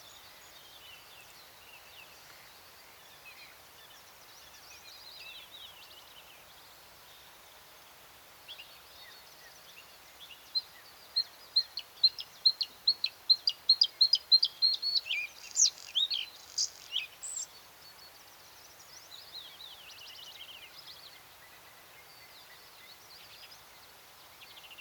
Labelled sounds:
Bluethroat (Luscinia svecica)
- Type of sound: song